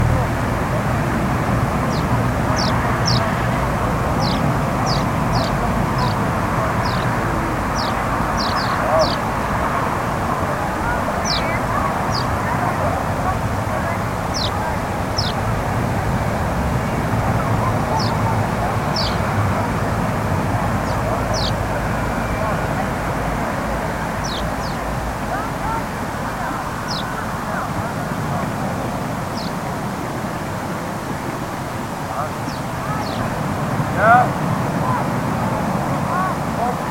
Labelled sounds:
Common House Martin (Delichon urbicum)
- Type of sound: alarm call, nocturnal flight call
- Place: Ireland (near Ballyvoge), Cork, County Cork, Ireland
- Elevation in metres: 50
- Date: 2021-07-24 02:00